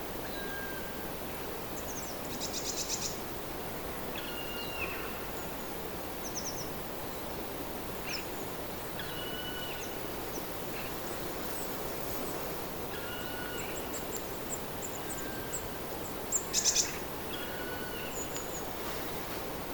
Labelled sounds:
Black Woodpecker (Dryocopus martius)
- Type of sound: alarm call
- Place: Norra Vinön, Örebro Municipality, Örebro län, Sweden
- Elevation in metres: 30
- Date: 2019-12-26 08:40
- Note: Heard two individuals calling the same sound, the sources were well separated in different directions. Also heard the same sound the day before, around noon, but couldn't record at that time